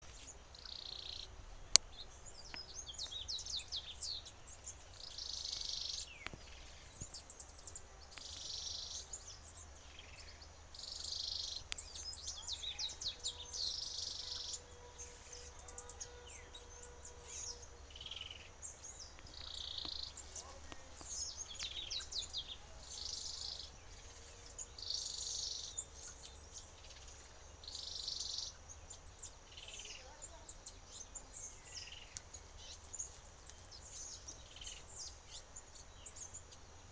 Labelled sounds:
Thick-billed Euphonia (Euphonia laniirostris)
- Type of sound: song
- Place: Libano, Tolima, Colombia
- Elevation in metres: 1600
- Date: 2013-06-21 11:00